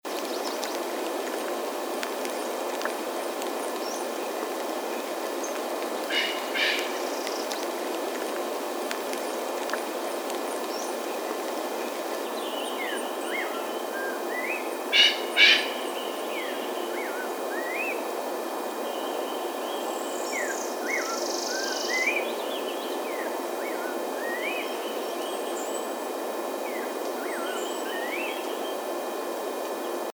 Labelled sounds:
Golden Pheasant (Chrysolophus pictus)
- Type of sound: call
- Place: Wolong-Balangshan Rd, bends below tunnel, Sichuan, China
- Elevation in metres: 3000
- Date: 2013-05-28 15:58
- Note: Calling from dense scrub and stunted trees with little understory